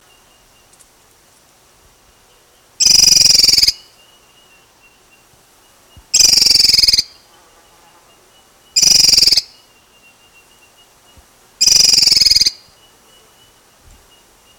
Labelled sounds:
Brown-rumped Tapaculo (Scytalopus latebricola)
- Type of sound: call
- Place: Santa Marta Lorenzo road, Magdalena, Colombia
- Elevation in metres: 500
- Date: 1994-01-03 09:00
- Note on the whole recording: ID certainty 100%. (Archiv. tape 24 side A track 44 seq. A)